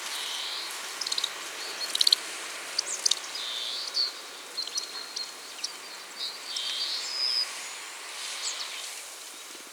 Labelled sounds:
Yellowhammer (Emberiza citrinella)
- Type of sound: flight call
- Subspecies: citrinella
- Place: Włodawa (near Żłobek), włodawski, lubelskie, Poland
- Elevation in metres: 160
- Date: 2019-03-21 09:00